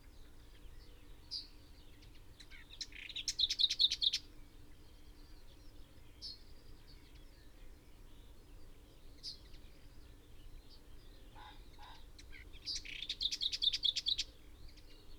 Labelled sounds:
Lesser Whitethroat (Curruca curruca)
- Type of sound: song